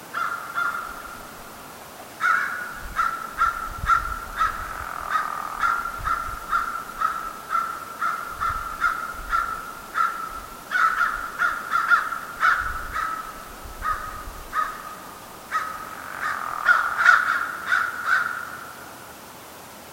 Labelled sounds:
American Crow (Corvus brachyrhynchos)
- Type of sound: call
- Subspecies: brachyrhynchos
- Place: Brinton Brook Sanctuary, Croton, New York, United States
- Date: 2014-04-19 11:30
- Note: Two crows calling, possibly mobbing a Red-tailed Hawk which flew over previously. Pickerel Frog calls twice in background